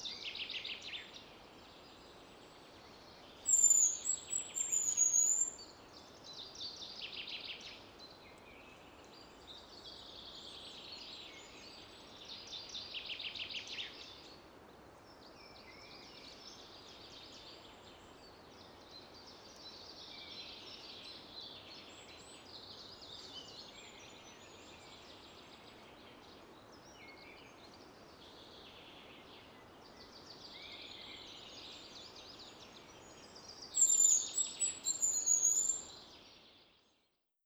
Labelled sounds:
Hazel Grouse (Tetrastes bonasia)
- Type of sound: song